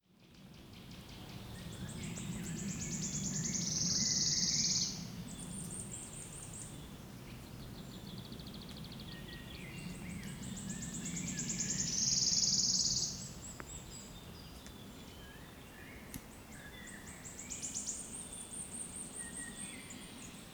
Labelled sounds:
Wood Warbler (Phylloscopus sibilatrix)
- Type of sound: song
- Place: Naturpark Stromberg-Heuchelberg, Baden-Württemberg, Germany
- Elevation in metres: 400
- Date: 2017-05-29 11:32
- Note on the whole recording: Not exact location. High-pass filter 400 Hz 6 dB